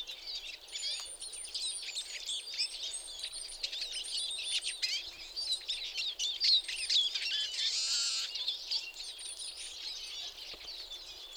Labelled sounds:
Eurasian Siskin (Spinus spinus)